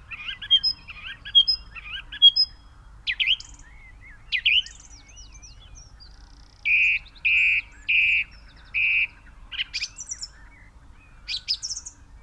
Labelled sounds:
Song Thrush (Turdus philomelos)
- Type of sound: song